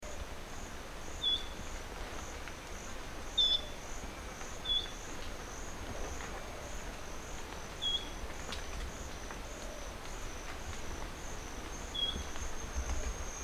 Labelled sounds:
Fiery-capped Manakin (Machaeropterus pyrocephalus)
- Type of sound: call
- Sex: female
- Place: Chupinguaia, Rondônia, Brazil
- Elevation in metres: 340
- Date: 2014-03-19 09:00